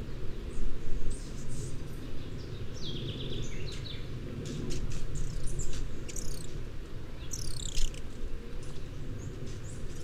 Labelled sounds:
Ruby-topaz Hummingbird (Chrysolampis mosquitus)